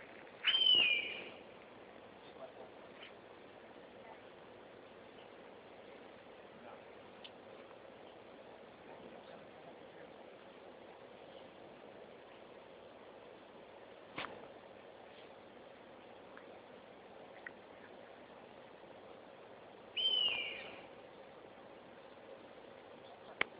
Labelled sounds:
Grey-lined Hawk (Buteo nitidus)
- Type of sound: call